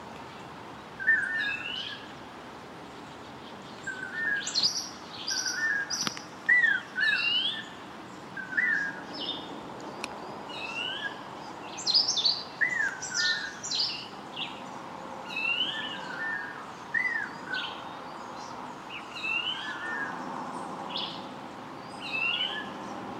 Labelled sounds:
Long-tailed Manakin (Chiroxiphia linearis)
- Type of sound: song
- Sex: male
- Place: Rancho Ania, Provincia de Guanacaste, Costa Rica
- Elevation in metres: 150
- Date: 2019-03-08 08:00
- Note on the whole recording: Finca La Fortuna, at least 10 males present